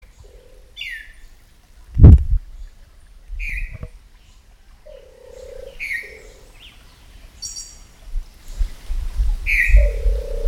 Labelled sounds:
Red-legged Thrush (Turdus plumbeus)
- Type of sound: song
- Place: Puerto Plata, Dominican Republic
- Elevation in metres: 60
- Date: 2015-01-22 08:00